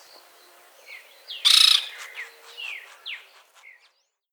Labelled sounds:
Red-crowned Woodpecker (Melanerpes rubricapillus)
- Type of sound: call
- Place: Mana Dulce, Cundinamarca, Colombia
- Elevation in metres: 380
- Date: 2020-03-27 16:30